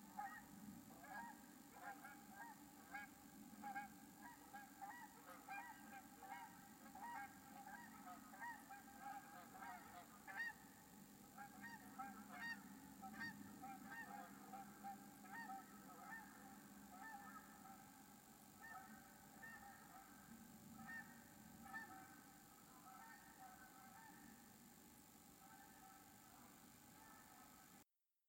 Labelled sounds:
Canada Goose (Branta canadensis)
- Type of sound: flight call